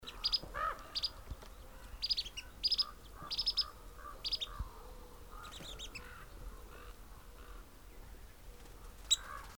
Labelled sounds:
Pygmy Nuthatch (Sitta pygmaea)
- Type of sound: call
- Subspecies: leuconucha
- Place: Laguna Hanson, Sierra Juarez, Mexico
- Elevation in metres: 1600
- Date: 2006-05-12